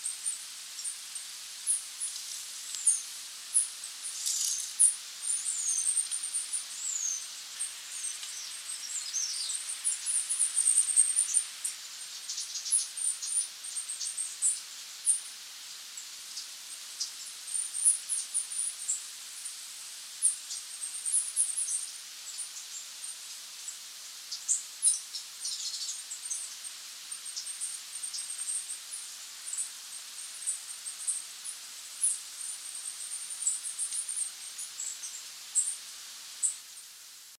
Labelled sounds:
Common Bush Tanager (Chlorospingus flavopectus)